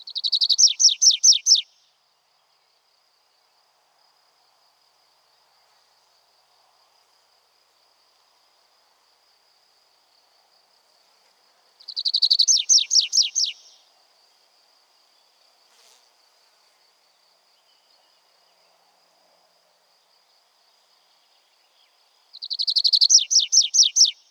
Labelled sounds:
Tree Pipit (Anthus trivialis)
- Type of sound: song